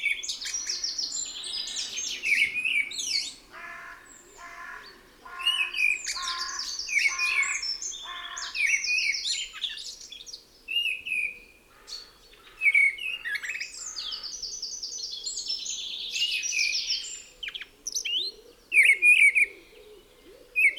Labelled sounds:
Mistle Thrush (Turdus viscivorus)
- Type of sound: song